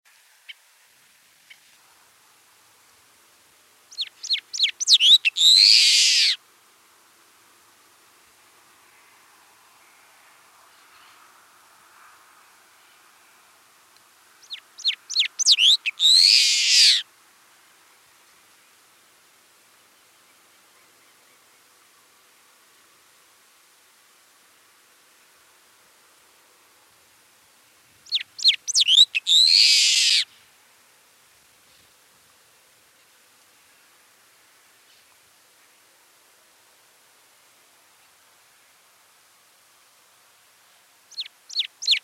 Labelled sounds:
Long-tailed Meadowlark (Leistes loyca)
- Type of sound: song
- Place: Ataliva Roca, Santa Rosa, La Pampa, Argentina
- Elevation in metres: 210
- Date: 2018-07-15 13:15